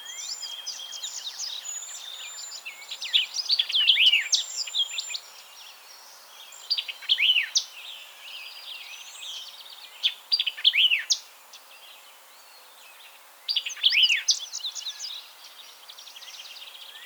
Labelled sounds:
White-eyed Vireo (Vireo griseus)
- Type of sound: song